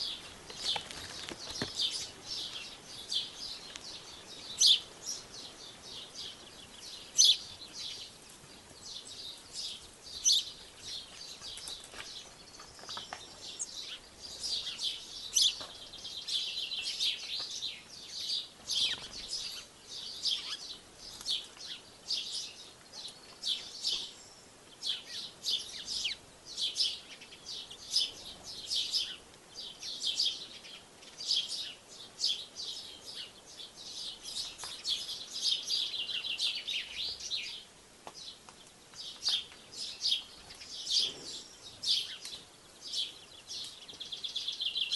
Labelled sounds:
House Sparrow (Passer domesticus)